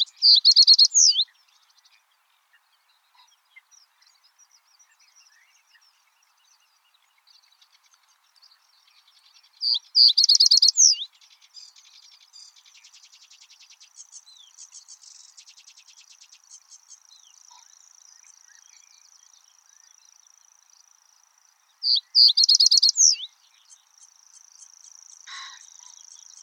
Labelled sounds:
Common Reed Bunting (Emberiza schoeniclus)
- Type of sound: song